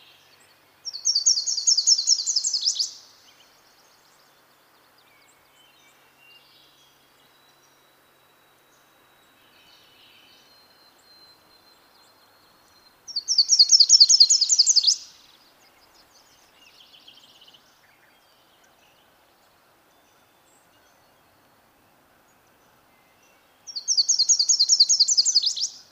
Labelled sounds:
Myrtle Warbler (Setophaga coronata)
- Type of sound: song